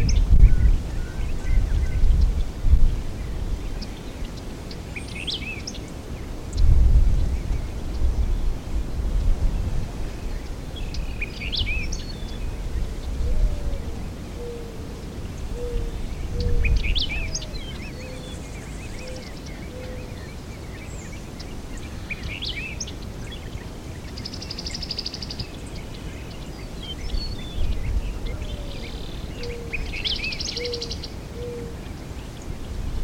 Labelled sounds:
White-eyed Vireo (Vireo griseus)
- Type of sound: song